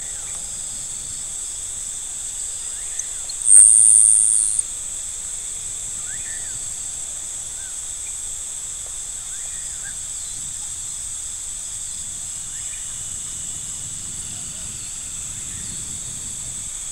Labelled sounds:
Grasshopper Sparrow (Ammodramus savannarum)
- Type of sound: song
- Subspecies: bimaculatus
- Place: Las Choapas, Vera Cruz, Mexico
- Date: 2003-04-06 18:45
- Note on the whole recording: ID certainty 100%. (Archiv. tape 161 side B track 34 seq. A)